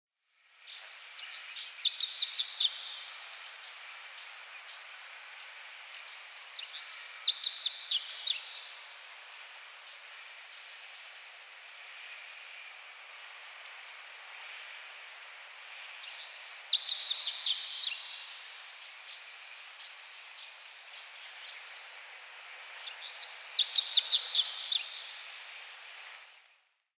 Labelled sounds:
Striolated Bunting (Emberiza striolata)
- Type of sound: song
- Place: Wadi Shab, Oman
- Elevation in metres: 50
- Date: 2012-12-17 09:45